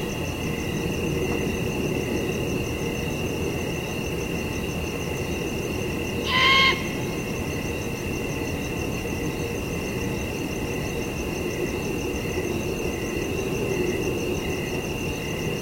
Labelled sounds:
Great Horned Owl (Bubo virginianus)
- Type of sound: begging call